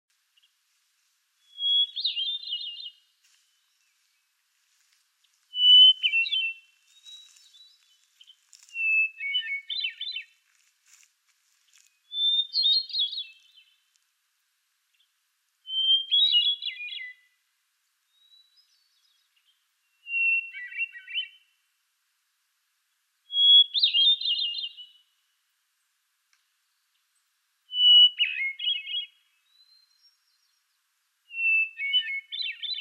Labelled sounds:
Hermit Thrush (Catharus guttatus)
- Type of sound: call, song
- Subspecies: auduboni
- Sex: male
- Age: adult
- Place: West Turkey Creek, Chiricahua Mtns, Cochise County, Arizona, United States
- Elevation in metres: 1900
- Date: 2020-06-30 18:29
- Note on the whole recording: singing from a perch 10-12 m up in a silverleaf oak, then at an unseen perch farther away toward the end; Madrean woodland; further recording added at 3:10, first singing from the ground then a 2 m stump, interval shortened again at 3:49 by 14 seconds, and 4:34 by 11 seconds, then 4 m up on exposed perch inside Madrean Woodland, flew down and fed briefly after 8:26, then from 1 m on boulder, then 4 m perch on side of oak, finally ending up in a chase; shortened at 12:18 from 19:04, briefly at close range on 1 m stump, then 3 m up on side limb of oak; more added from 19:43 at 13:22 and16:14, calls and song and calls, another singing in background